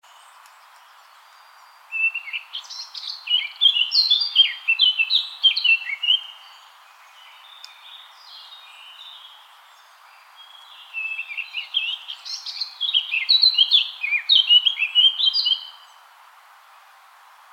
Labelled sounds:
Eurasian Blackcap (Sylvia atricapilla)
- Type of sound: song
- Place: Augsburg, Stadtwald, Hundszwing-Geräumt, Germany
- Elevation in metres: 510
- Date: 2011-07-06